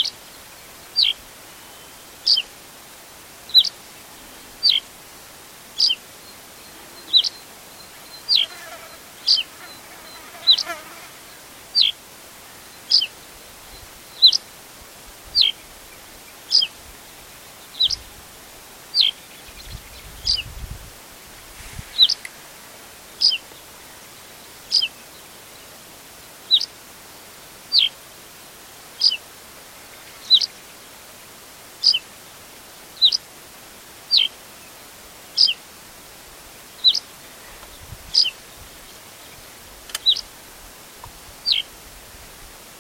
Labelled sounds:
Nicholson's Pipit (Anthus nicholsoni)
- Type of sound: song